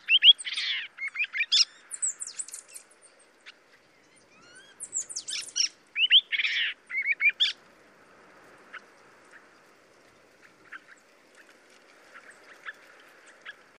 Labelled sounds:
White-browed Babbler (Pomatostomus superciliosus)
- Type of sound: call